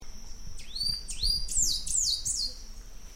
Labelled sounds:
Choco Brushfinch (Atlapetes crassus)
- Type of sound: song
- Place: Mistrato, Risaralda, sendero costa rica, Colombia
- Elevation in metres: 1600
- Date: 2018-08-11 10:00